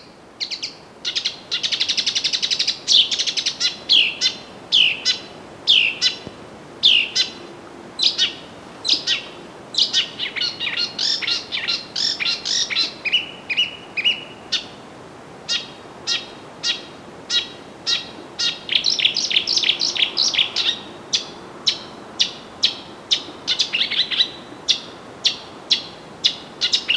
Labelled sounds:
Marsh Warbler (Acrocephalus palustris)
- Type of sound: song